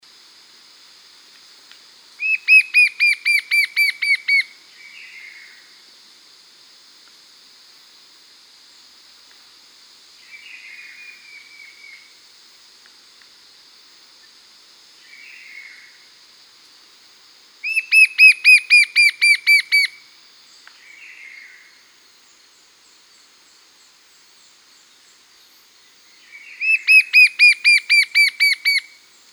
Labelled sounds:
Fringe-backed Fire-eye (Pyriglena atra)
- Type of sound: song
- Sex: female, male
- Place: N of Esplanada, Bahia, Brazil
- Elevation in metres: 160
- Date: 2001-11-09 15:57
- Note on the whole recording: forest remnant - male in foreground, female in background